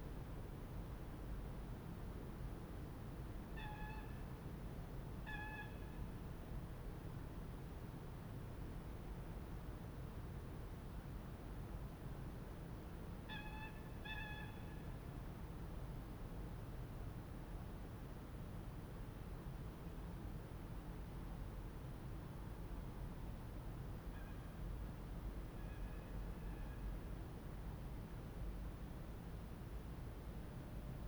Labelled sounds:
Eurasian Coot (Fulica atra)